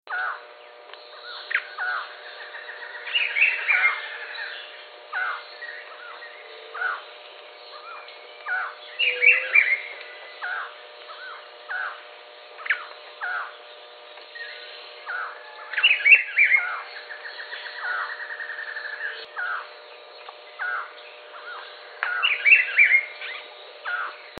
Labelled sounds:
Black-backed Antshrike (Thamnophilus melanonotus)
- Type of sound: song
- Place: Turiamo Road, PN Henri Pittier, Aragua, Venezuela
- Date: 2006-12-22 07:45